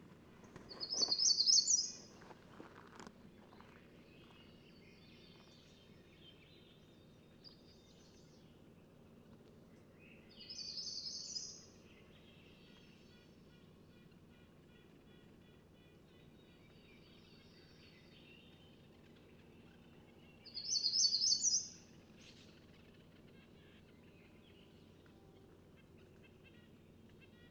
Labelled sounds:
Magnolia Warbler (Setophaga magnolia)
- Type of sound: song
- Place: Domano Park, Canada
- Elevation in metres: 600
- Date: 2022-07-07 08:00
- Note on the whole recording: Potentially be Magnolia Warbler, but uncertain. Habitat is mixed forest with Aspens, Birch, and Spruces